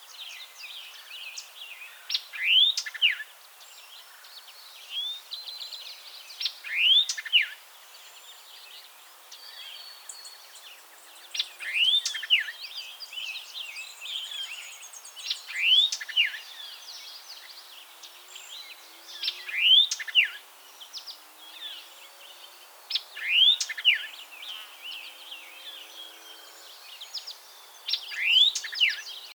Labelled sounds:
White-eyed Vireo (Vireo griseus)
- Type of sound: song